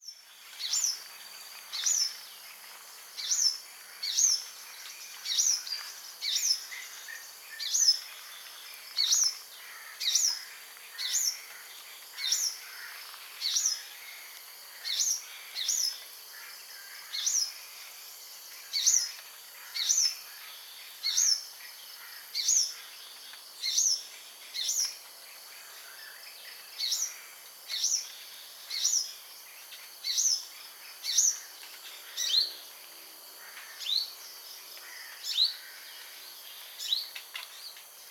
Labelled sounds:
Brown-throated Sunbird (Anthreptes malacensis)
- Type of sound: call
- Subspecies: malacensis
- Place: Sungai Melayu (near Danga Bay), Johor, Malaysia
- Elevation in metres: 0
- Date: 2023-12-17 09:00